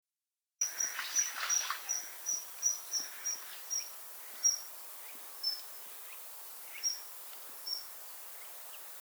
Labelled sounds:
Common Kingfisher (Alcedo atthis)
- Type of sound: flight call
- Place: Zellsee S, Weilheim-Schongau (near Wessobrunn), Oberbayern, Bayern, Germany
- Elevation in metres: 600
- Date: 2019-10-18 10:46